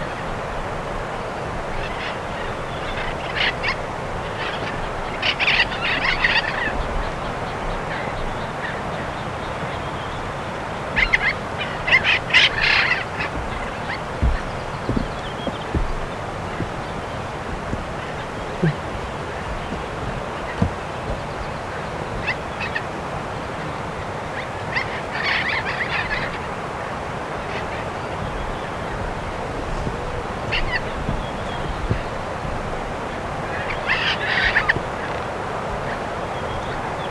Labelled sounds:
Yellow-eared Parrot (Ognorhynchus icterotis)
- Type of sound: call